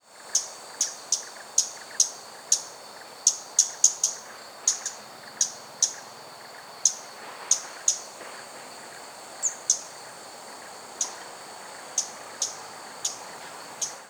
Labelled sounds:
Fire-breasted Flowerpecker (Dicaeum ignipectus)
- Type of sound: call
- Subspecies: cambodianum
- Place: Kirirom National Park (near Traeng Trayueng), Phnom Sruoch, Kampong Speu Province, Cambodia
- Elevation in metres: 650
- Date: 2023-09-17 11:00